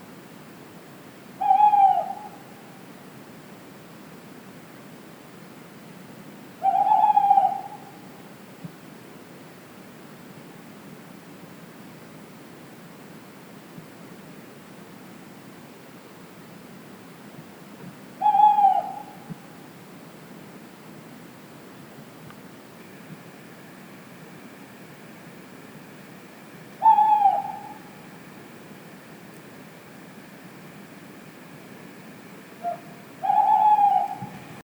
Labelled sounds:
Tawny Owl (Strix aluco)